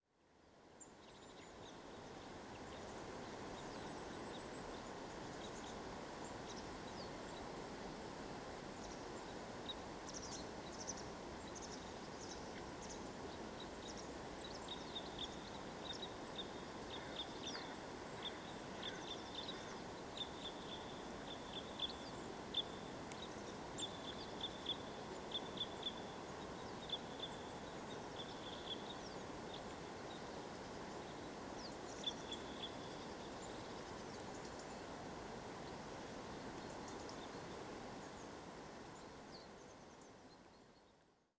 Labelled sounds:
Parrot Crossbill (Loxia pytyopsittacus)
- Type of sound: call, flight call
- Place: Robertsfors Ö, Robertsfors Municipality, Västerbottens län, Sweden
- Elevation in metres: 0
- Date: 2023-08-26 07:00